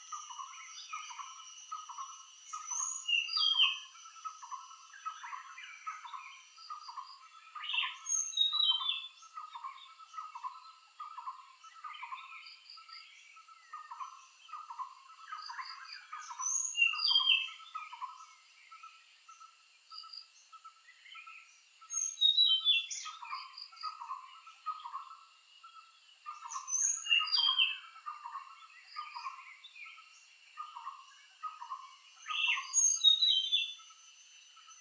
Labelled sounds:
Hainan Blue Flycatcher (Cyornis hainanus)
- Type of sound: song